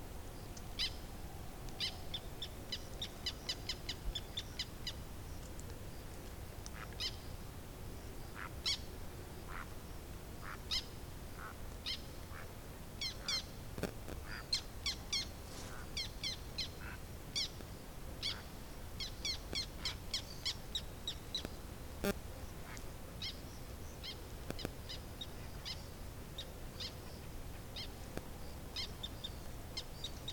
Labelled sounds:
Black Tern (Chlidonias niger)
- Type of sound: alarm call